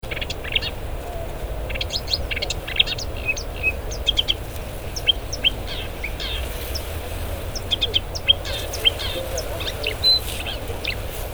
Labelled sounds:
Marsh Warbler (Acrocephalus palustris)
- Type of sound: song
- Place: Vogelplas Starrevaart, Leidschendam, ZH, Netherlands
- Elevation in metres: 0
- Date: 2010-06-05 16:30
- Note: not seen well